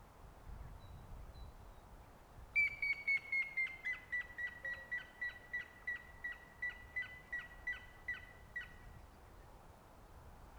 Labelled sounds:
Grey-headed Woodpecker (Picus canus)
- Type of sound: song
- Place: Gmina Cisna (near Strzebowiska), Powiat leski, Podkarpackie, Poland
- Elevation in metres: 650
- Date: 2024-02-17 11:23
- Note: no edits